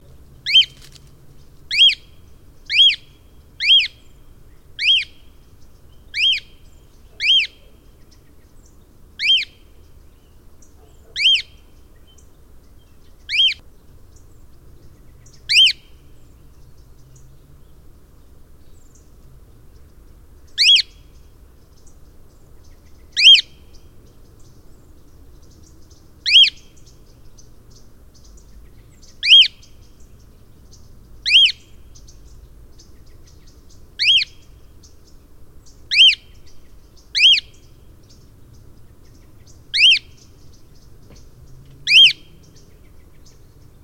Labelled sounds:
Cockatiel (Nymphicus hollandicus)
- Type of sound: call
- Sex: male
- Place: Mx, Distrito Federal, Lomas de Bezares, Calle Colina, Mexico
- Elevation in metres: 2400
- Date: 2014-01-26 17:00
- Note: bird seen and photographed, distance 3 metres. very good recording. Not pure birds with head almost yellow and scalloped on wing. Back clear gray not dark gray